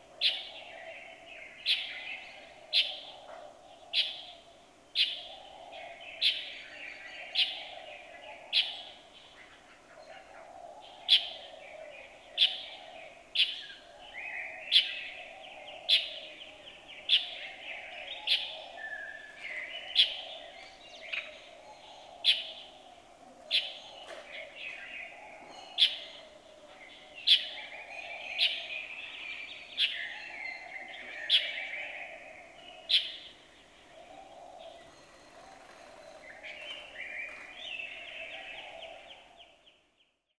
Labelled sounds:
Light-vented Bulbul (Pycnonotus sinensis)